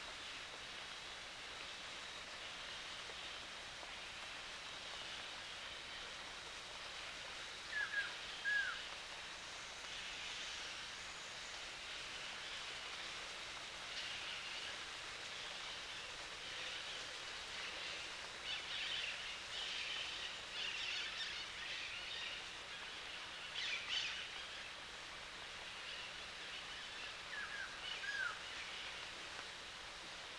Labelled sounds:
Collared Trogon (Trogon collaris)
- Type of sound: song